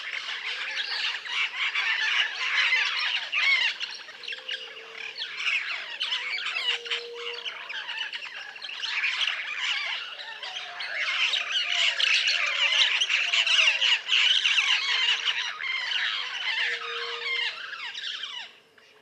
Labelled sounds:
White-fronted Amazon (Amazona albifrons)
- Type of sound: call